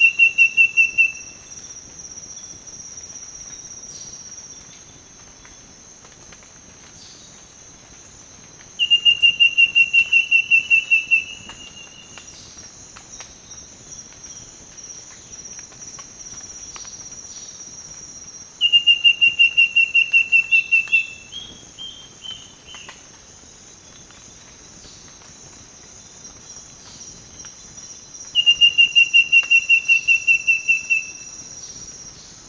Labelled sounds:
Allpahuayo Antbird (Percnostola arenarum)
- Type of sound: song